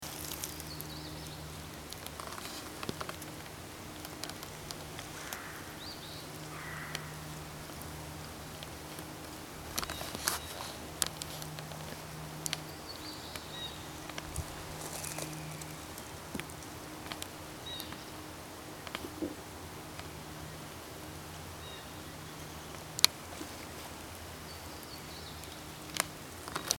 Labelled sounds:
Louisiana Waterthrush (Parkesia motacilla)
- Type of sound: song
- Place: Concord, Middlesex County, Massachusetts, United States
- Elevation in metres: 65
- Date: 2014-04-20 09:55
- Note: no significant modification. habitat usual for this species: wide, flowing stream in deciduous woods. Small open marshy area nearby. Canopy primarily Yellow Birch (40%), ash spp (30%)., northern red oak, red maple